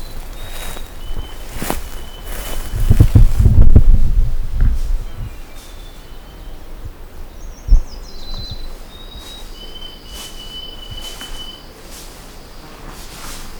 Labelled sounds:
White-throated Sparrow (Zonotrichia albicollis)
- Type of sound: song